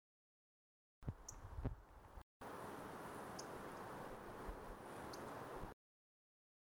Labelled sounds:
Yellowhammer (Emberiza citrinella)
- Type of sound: call
- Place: Franowo (near Poznań), Poznań, wielkopolskie, Poland
- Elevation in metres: 90
- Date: 2020-01-01 14:00